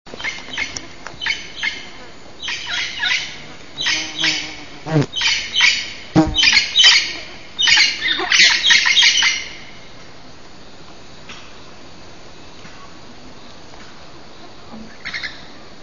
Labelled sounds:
Red-lored Amazon (Amazona autumnalis)
- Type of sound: song
- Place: Alamikangban, La Mosquitia, RAAN, Nicaragua
- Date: 2002-09-20